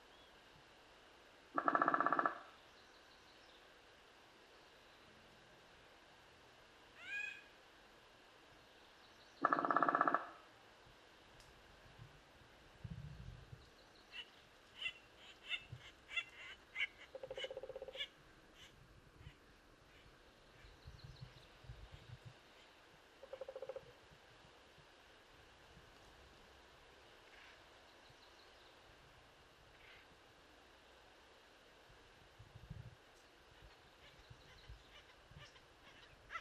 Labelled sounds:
Acorn Woodpecker (Melanerpes formicivorus)